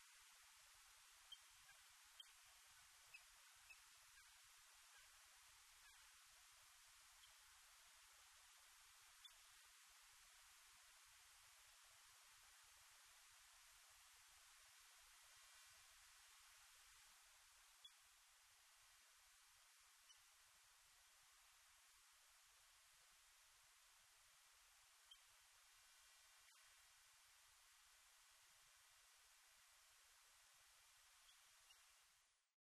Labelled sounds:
Water Rail (Rallus aquaticus)
- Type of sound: call